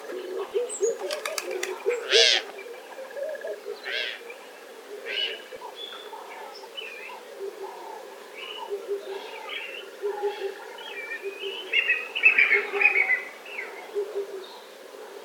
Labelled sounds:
Red-eyed Dove (Streptopelia semitorquata)
- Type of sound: call
- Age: adult
- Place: City of Matlosana (near Klerksdorp), Southern DC, North West, South Africa
- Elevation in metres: 1300
- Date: 2020-04-03 06:30
- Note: Suburban garden